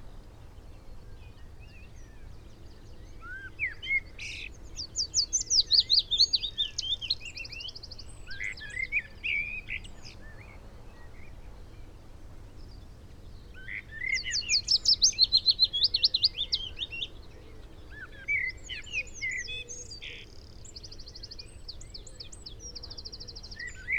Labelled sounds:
Willow Warbler (Phylloscopus trochilus)
- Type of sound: song